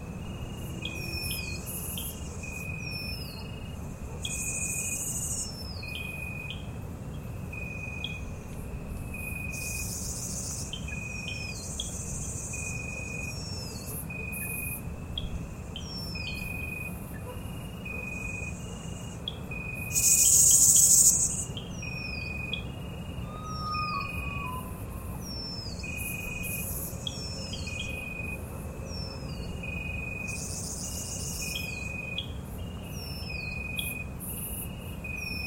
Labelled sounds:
Common Potoo (Nyctibius griseus)